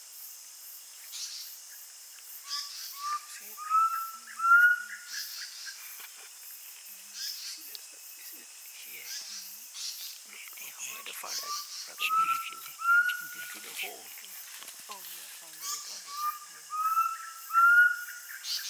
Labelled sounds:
Black Cuckoo (Cuculus clamosus)
- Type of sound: call